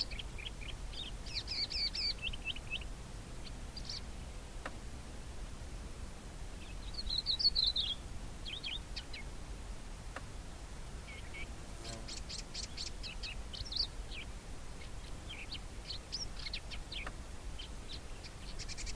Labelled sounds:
Yellow-bellied Eremomela (Eremomela icteropygialis)
- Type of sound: call